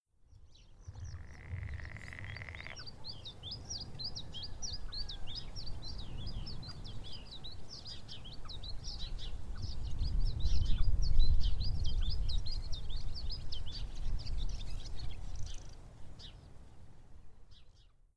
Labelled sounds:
Common Chiffchaff (Phylloscopus collybita)
- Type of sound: song
- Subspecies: tristis
- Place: Sentina Natural Regional Reserve, San Benedetto del Tronto, AP, Italy
- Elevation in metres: 0
- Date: 2021-04-05 10:30
- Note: Feeding on the edge of a little pond